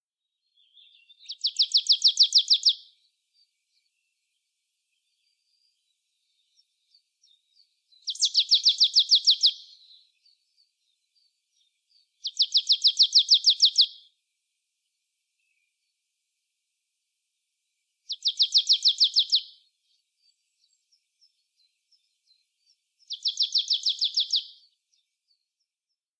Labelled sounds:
Marsh Tit (Poecile palustris)
- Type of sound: song
- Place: Oefter Wald, Essen, Nordrhein-Westfalen, Germany
- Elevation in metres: 100
- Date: 2017-04-02 16:49